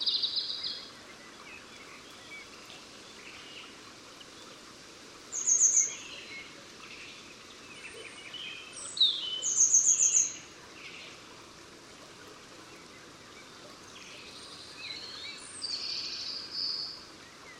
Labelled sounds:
Grey Wagtail (Motacilla cinerea)
- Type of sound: song